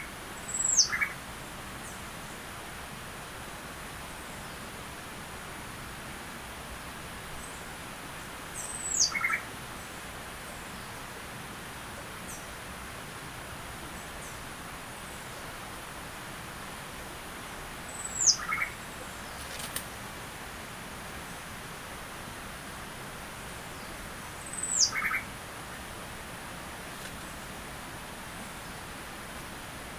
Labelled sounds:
Bay Wren (Cantorchilus nigricapillus)